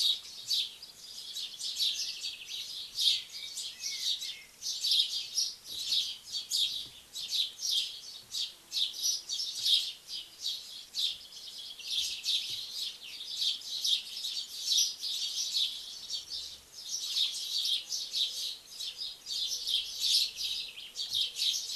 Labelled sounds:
House Sparrow (Passer domesticus)